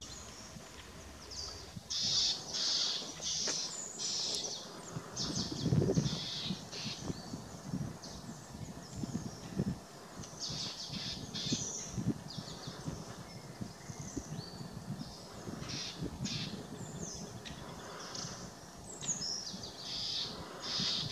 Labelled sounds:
Algerian Nuthatch (Sitta ledanti)
- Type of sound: alarm call, call
- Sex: male
- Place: Bouafrane, Jijel Province, Algeria
- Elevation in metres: 950
- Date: 2018-10-07 07:30